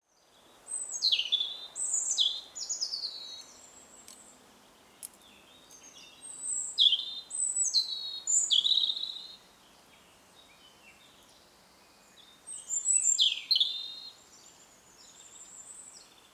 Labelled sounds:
European Robin (Erithacus rubecula)
- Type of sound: song
- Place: Mazamet, Tarn, Occitanie, France
- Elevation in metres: 1000
- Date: 2021-06-13 10:50
- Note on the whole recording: High-pass filtered (1000Hz, 6dB). dc-r302 + clippy xlr em272